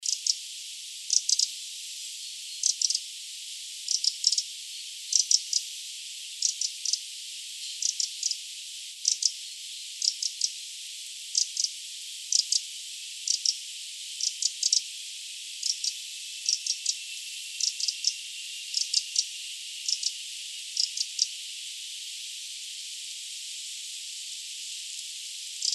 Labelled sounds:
Eurasian Wren (Troglodytes troglodytes)
- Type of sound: alarm call
- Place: Augsburg, Vogelmauer, Germany
- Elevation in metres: 480
- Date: 2015-11-16 08:30
- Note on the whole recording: in my urban home street